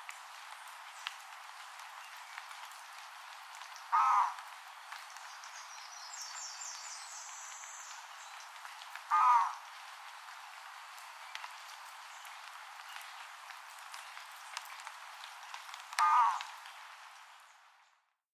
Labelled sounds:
Broad-billed Motmot (Electron platyrhynchum)
- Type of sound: song